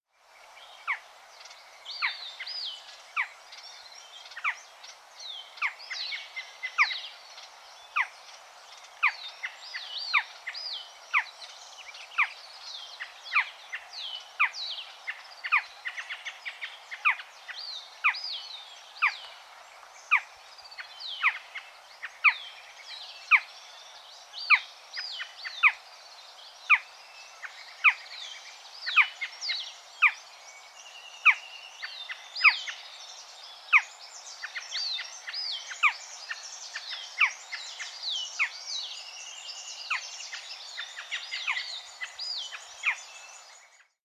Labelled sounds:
Junin Tapaculo (Scytalopus gettyae)
- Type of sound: song
- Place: Apaya-Andamarca road, Junín, Peru
- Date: 2008-08-07 06:30
- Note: ID certainty 100%. (Archiv. tape 538 side A track 101 seq. A)